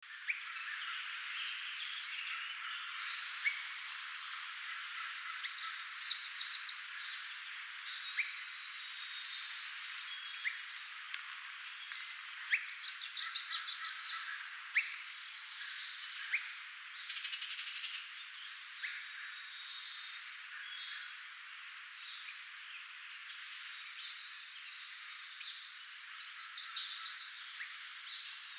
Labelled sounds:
Wilson's Warbler (Cardellina pusilla)
- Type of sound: song
- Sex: male
- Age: adult
- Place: Warrior Point Trail, Sauvie Island, Columbia County, Oregon, United States
- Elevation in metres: 10
- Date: 2020-05-24 11:22